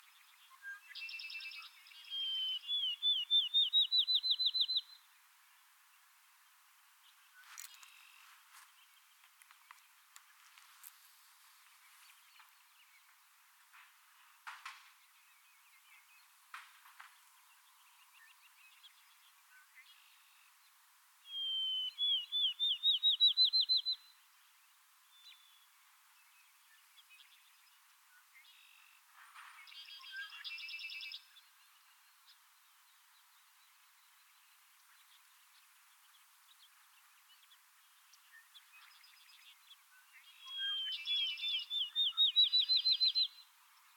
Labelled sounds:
Field Sparrow (Spizella pusilla)
- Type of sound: song
- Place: Sandy Hook, Monmouth Co., NJ, United States
- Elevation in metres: 0
- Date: 2022-03-25 08:30